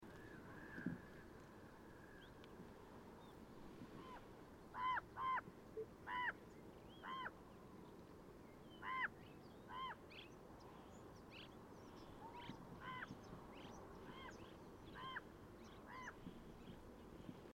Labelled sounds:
Fan-tailed Raven (Corvus rhipidurus)
- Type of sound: flight call
- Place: السودة, Abha, Aseer Province, Saudi Arabia
- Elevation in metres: 2800
- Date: 2022-08-17 12:30